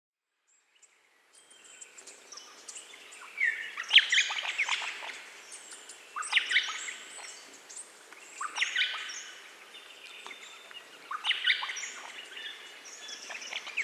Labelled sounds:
Crimson Rosella (Platycercus elegans)
- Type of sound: call
- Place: Mummel Gulf National Park, New South Wales, Australia
- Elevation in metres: 1200
- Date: 2020-06-25 08:00